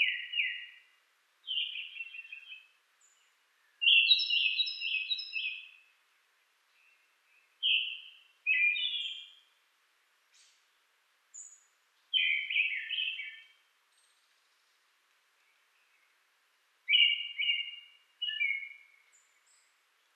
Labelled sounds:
Black Thrush (Turdus infuscatus)
- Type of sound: song